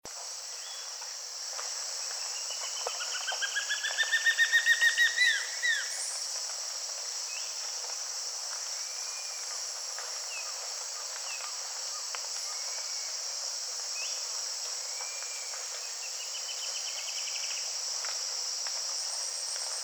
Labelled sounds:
Greyish Mourner (Rhytipterna simplex)
- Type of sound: call, song, daytime song
- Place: Sacha Lodge, Sucumbios, Ecuador
- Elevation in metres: 250
- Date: 2009-07-07 09:55